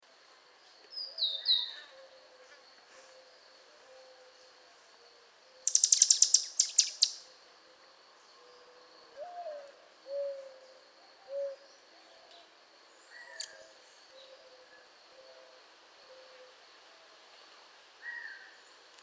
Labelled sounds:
Verdin (Auriparus flaviceps)
- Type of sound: call, song
- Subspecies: acaciarum
- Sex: male
- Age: adult
- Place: Zona de Restauración Laguna Grande, Baja California, Mexico
- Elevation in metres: 10
- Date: 2021-05-14 14:51
- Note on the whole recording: one song, a hard chip series, and eventually more songs after 0:38; different from the one recorded earlier (this is no. 2)